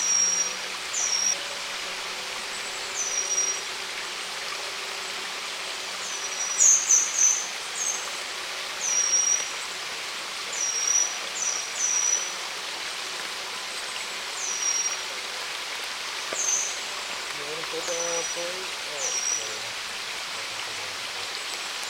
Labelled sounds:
White-crowned Forktail (Enicurus leschenaulti)
- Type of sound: call